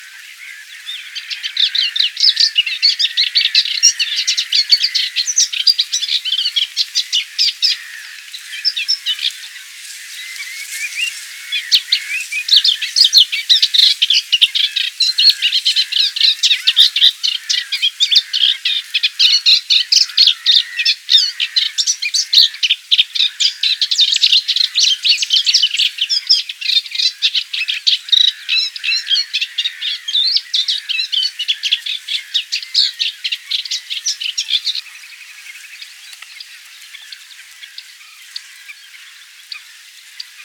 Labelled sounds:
Moustached Warbler (Acrocephalus melanopogon)
- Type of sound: song
- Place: Vauvert, Gard, Occitanie, France
- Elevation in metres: 0
- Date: 2017-03-11 06:30